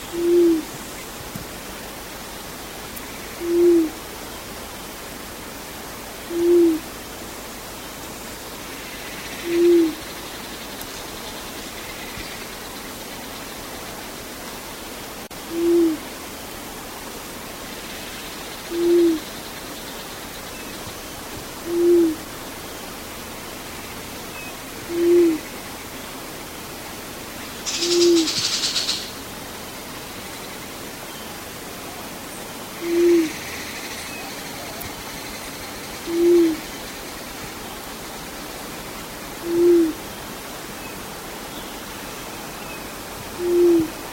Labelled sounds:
White-throated Quail-Dove (Zentrygon frenata)
- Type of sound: song